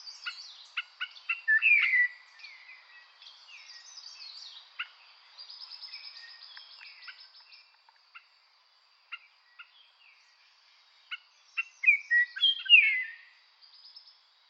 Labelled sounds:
Philippine Bulbul (Hypsipetes philippinus)
- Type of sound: call
- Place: Mount Kitanglad Range Natural Park (near Malaybalay City), Bukidnon, Northern Mindanao, Philippines
- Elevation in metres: 1700
- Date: 2016-03-24 06:30